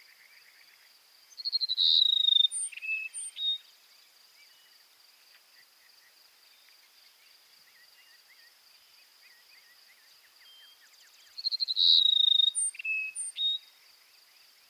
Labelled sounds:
Cassin's Sparrow (Peucaea cassinii)
- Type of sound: song